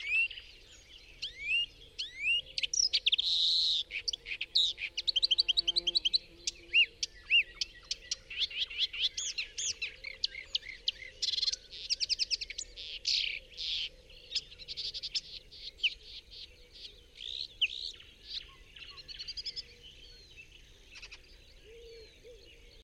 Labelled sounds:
Marsh Warbler (Acrocephalus palustris)
- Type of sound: song